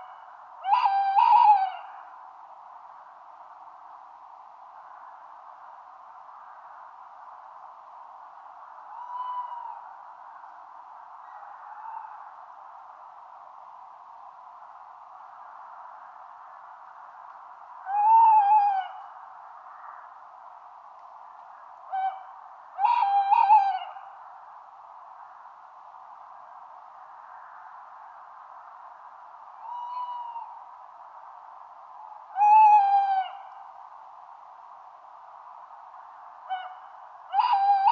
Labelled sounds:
Tawny Owl (Strix aluco)
- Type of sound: song